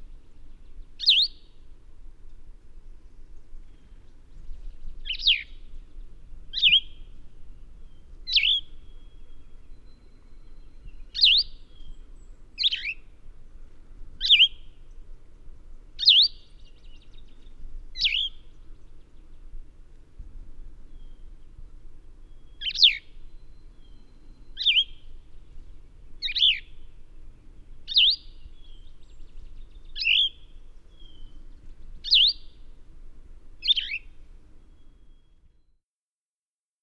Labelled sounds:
Cassin's Vireo (Vireo cassinii)
- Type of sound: song